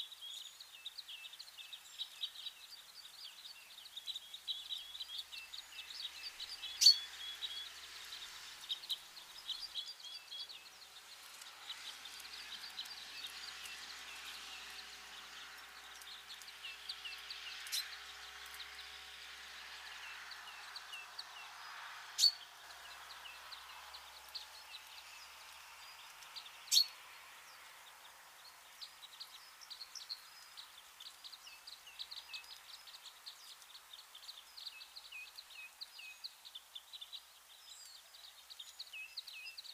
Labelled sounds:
Common Chaffinch (Fringilla coelebs)
- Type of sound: call